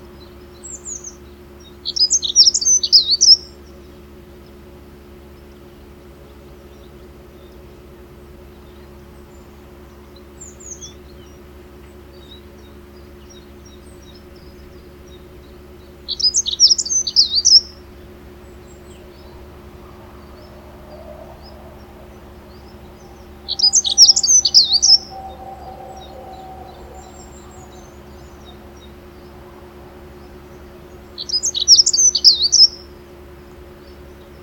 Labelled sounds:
Dunnock (Prunella modularis)
- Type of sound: song